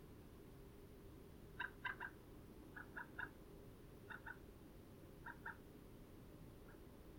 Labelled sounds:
Common Moorhen (Gallinula chloropus)
- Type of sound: nocturnal flight call
- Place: Gurranabraher, Cork City, County Cork, Ireland
- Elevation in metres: 70
- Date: 2020-04-11 04:58